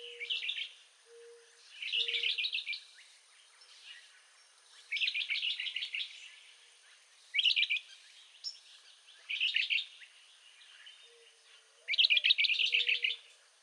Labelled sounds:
Crissal Thrasher (Toxostoma crissale)
- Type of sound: call